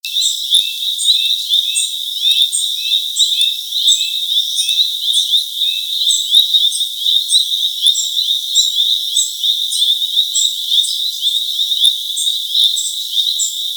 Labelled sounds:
African Dusky Flycatcher (Muscicapa adusta)
- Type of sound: song
- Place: Chervemba-area_unspecified_meters, Ndundulu Forest, Udzungwa Mts, Tanzania
- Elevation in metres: 2130
- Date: 1991-12-01 05:31
- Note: Clean apart from frogs and insects